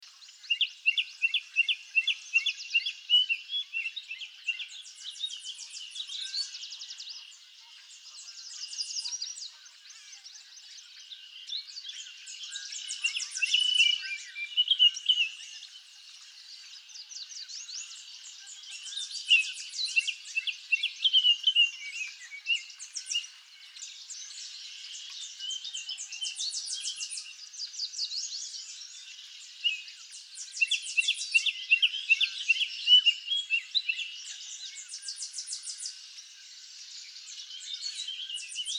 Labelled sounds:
Baltimore Oriole (Icterus galbula)
- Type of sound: subsong
- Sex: male
- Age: adult
- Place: Magee Marsh - boardwalk, Lucas County, Ohio, United States
- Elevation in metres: 170
- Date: 2023-05-16 07:10
- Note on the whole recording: subsong of a one-year-old male; high in a tamarack like tree; interval shortened at 2:44 to remove partial annotation